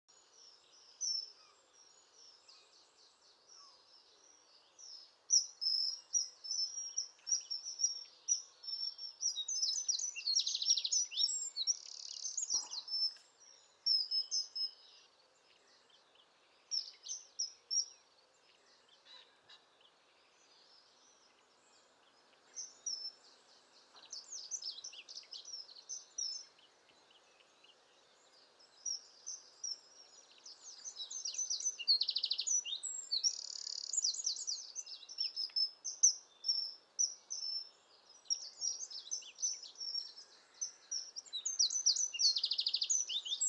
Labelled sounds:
Common Kingfisher (Alcedo atthis)
- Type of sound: call, song
- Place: Dover District (near Ash), Kent, England, United Kingdom
- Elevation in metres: 0
- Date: 2016-04-02 08:00
- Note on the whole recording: Roland R-26 and Wildtronics mono parabolic mic. 2m wide freshwater ditch tree-lined, in arable and pasture